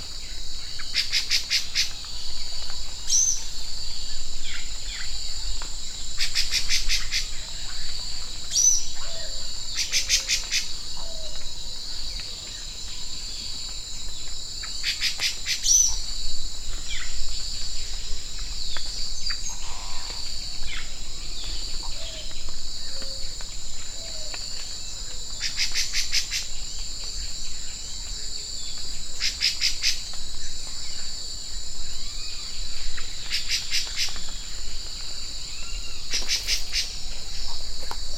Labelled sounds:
Pale-breasted Thrush (Turdus leucomelas)
- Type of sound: call